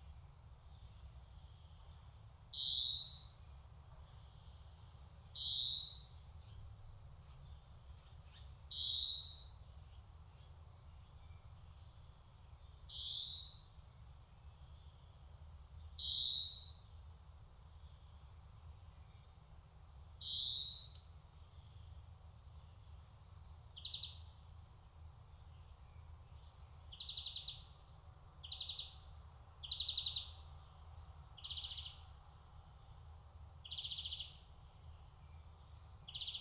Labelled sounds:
European Greenfinch (Chloris chloris)
- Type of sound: song